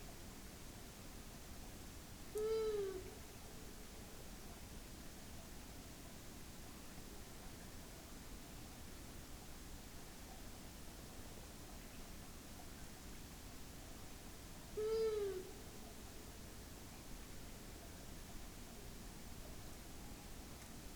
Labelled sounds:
Long-eared Owl (Asio otus)
- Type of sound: song